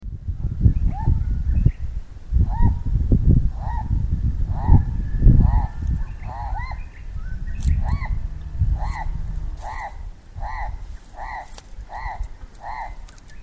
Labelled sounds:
Schalow's Turaco (Tauraco schalowi)
- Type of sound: song
- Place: Chaminuka Lodge, Central Province, Zambia
- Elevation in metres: 1100
- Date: 2012-11-17 11:30
- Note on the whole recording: Same birds as XC112856 and XC113068